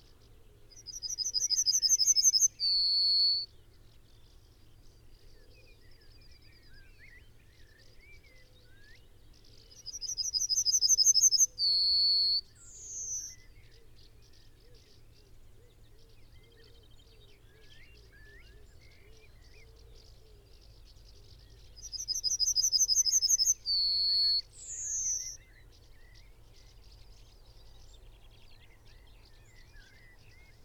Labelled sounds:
Yellowhammer (Emberiza citrinella)
- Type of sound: song